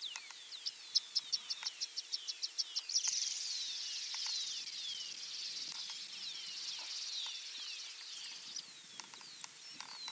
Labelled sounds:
Peruvian Pipit (Anthus peruvianus)